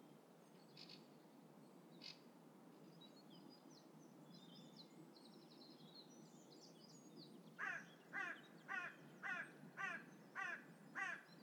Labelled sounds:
Carrion Crow (Corvus corone)